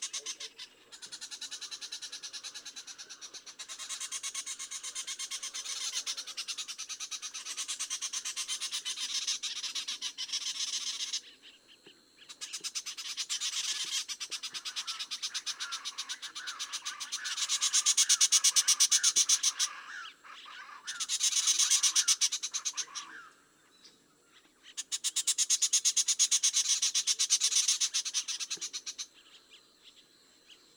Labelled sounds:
Veracruz Wren (Campylorhynchus rufinucha)
- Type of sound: call
- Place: Anton Lizzardo, Alvarado, Veracruz, Mexico
- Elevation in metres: 40
- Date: 2020-08-25 19:30